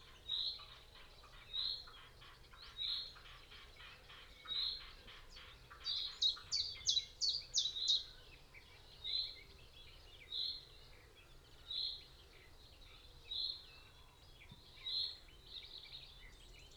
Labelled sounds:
Common Chiffchaff (Phylloscopus collybita)
- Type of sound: song